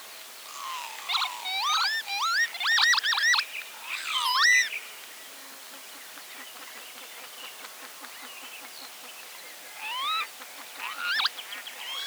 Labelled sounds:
Northern Lapwing (Vanellus vanellus)